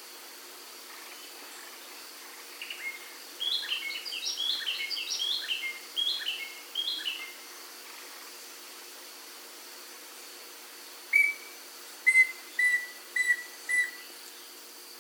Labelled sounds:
Black-faced Antthrush (Formicarius analis)
- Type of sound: song